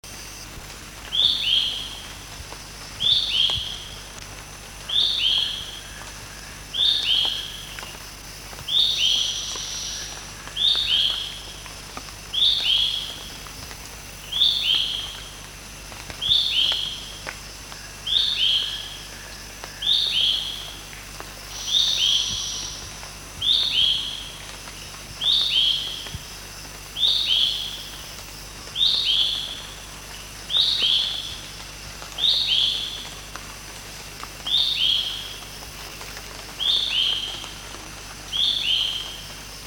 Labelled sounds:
Malaysian Hawk-Cuckoo (Hierococcyx fugax)
- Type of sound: song
- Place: Pasoh Forest Reserve, Negeri Sembilan, Malaysia
- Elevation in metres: 90
- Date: 1988-04-13 07:15